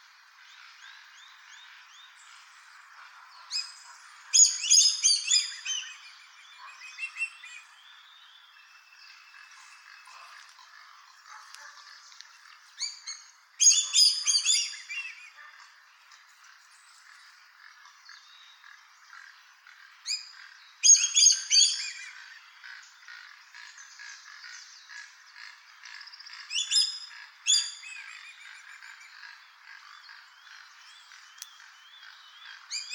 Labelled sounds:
Common Black Hawk (Buteogallus anthracinus)
- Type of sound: song